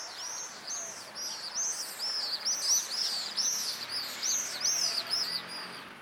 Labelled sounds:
Pallid Swift (Apus pallidus)
- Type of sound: flight call
- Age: adult
- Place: Blagnac (near Toulouse), Haute-Garonne, Occitanie, France
- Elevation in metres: 140
- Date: 2020-06-10 21:00